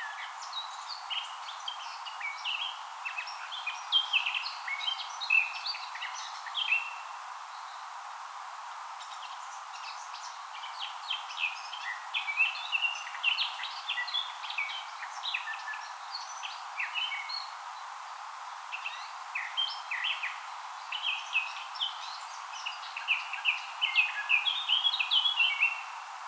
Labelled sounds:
Eurasian Blackcap (Sylvia atricapilla)
- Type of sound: song